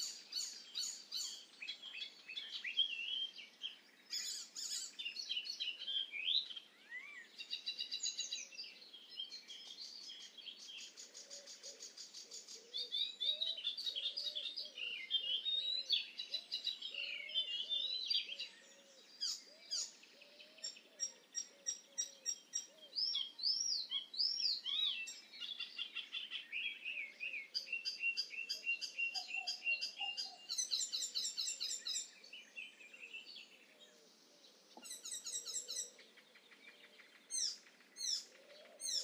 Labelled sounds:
Icterine Warbler (Hippolais icterina)
- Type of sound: song